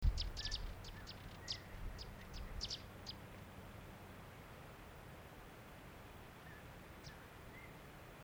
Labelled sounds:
Tickell's Leaf Warbler (Phylloscopus affinis)
- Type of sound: call
- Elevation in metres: 3800
- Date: 2010-05-05 10:30
- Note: West Chinese Leaf-Warbler: Martens J et al 2008. Intraspecific differentiation of Sino-Himalayan bush-dwelling Phylloscopus leaf warblers, with description of two new taxa. (P. fuscatus, P. fuligiventer, P. affinis, P. armandii, P. subaffinis). Vertebrate Zool 58:233